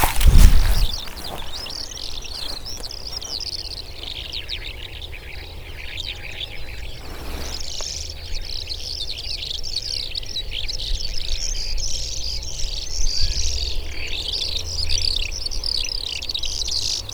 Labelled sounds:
Calandra Lark (Melanocorypha calandra)
- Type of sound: song